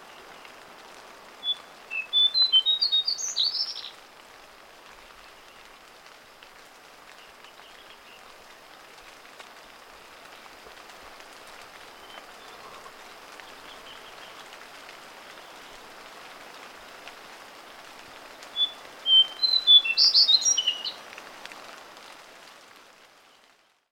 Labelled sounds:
Lesser Shortwing (Brachypteryx leucophris)
- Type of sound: song